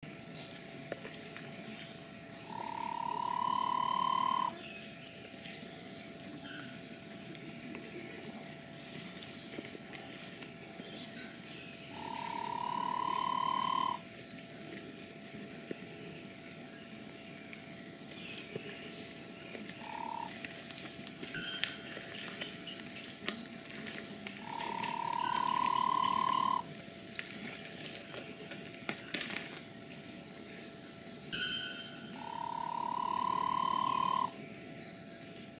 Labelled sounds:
White-breasted Tapaculo (Eleoscytalopus indigoticus)
- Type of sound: song
- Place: Intervales State Park, Sao Paolo, Brazil
- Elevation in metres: 850
- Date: 2015-10-03 15:30
- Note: Vocalising from a hole at the base of a tree